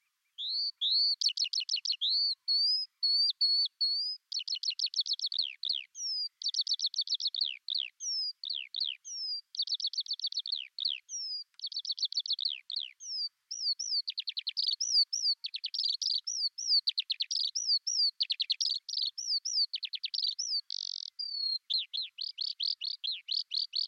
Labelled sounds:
Eurasian Skylark (Alauda arvensis)
- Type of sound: song
- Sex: male
- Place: Gamvik, Finnmark, Norway
- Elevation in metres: 20
- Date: 2012-06-30 09:30